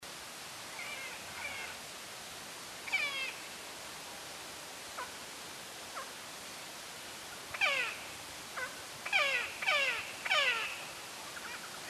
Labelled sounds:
Magellanic Woodpecker (Campephilus magellanicus)
- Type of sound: begging call, call
- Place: Parque Nacional Vicente Pérez Rosales, Puerto Varas, Llanquihue, Los Lagos, Chile
- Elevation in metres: 100
- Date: 2020-02-26 20:00
- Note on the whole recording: DCB 799-16, natural and after play-back, male and juvenile